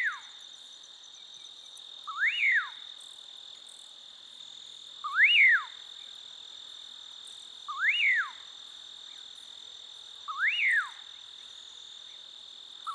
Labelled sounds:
Pauraque (Nyctidromus albicollis)
- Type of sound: song